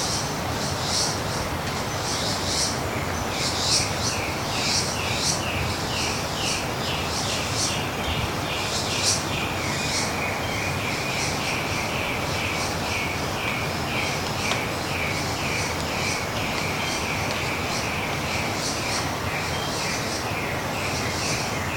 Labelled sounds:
Buff-rumped Warbler (Myiothlypis fulvicauda)
- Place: Vereda La Esmeralda, Alto río Yurayaco, Colombia
- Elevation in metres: 1000
- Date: 2000-01-09